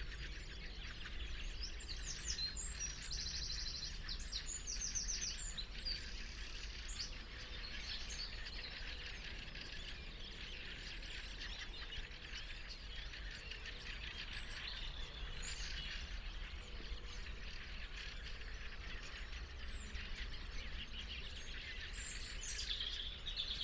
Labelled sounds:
Fieldfare (Turdus pilaris)
- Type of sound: call